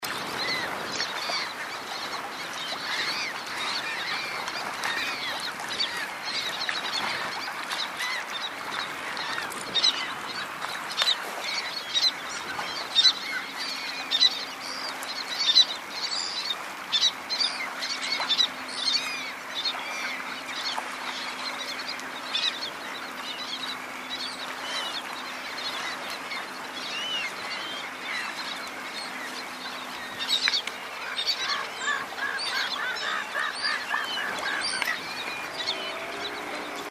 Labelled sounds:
Saunders's Tern (Sternula saundersi)
- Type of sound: flight call
- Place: Barr al Hikman: Shannah area, Oman
- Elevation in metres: -40
- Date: 2018-03-25 10:46
- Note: About 30 Saunders's terns (and at least three little terns) feeding on small fish in the harbour of Shannah. Cars edited out